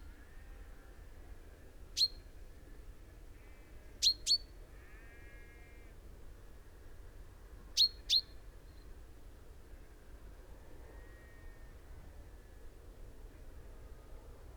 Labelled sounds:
Common Chaffinch (Fringilla coelebs)